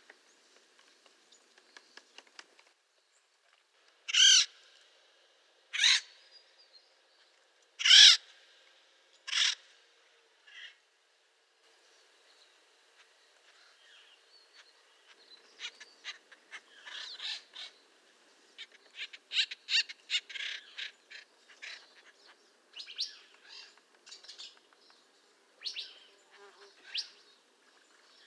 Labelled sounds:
Acorn Woodpecker (Melanerpes formicivorus)
- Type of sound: call